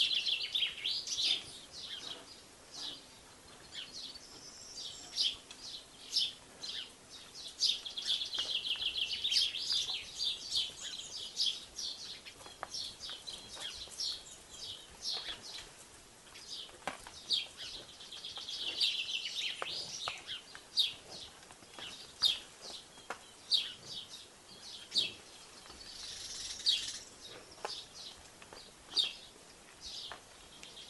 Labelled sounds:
House Sparrow (Passer domesticus)